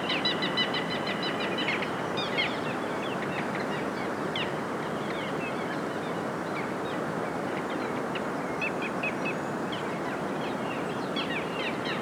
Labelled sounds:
Little Gull (Hydrocoloeus minutus)
- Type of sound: call